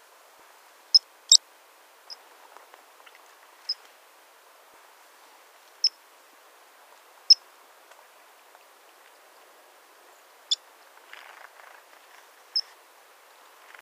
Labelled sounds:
Line-fronted Canastero (Asthenes urubambensis)
- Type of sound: call